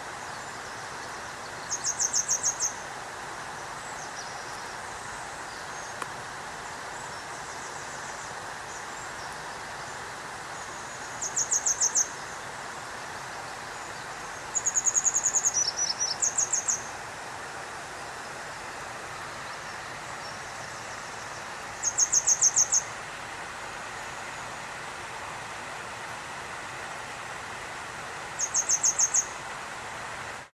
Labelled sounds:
Grey Wagtail (Motacilla cinerea)
- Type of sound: song